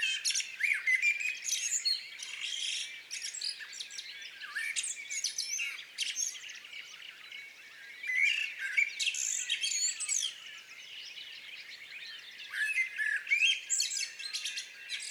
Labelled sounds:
Common Blackbird (Turdus merula)
- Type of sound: song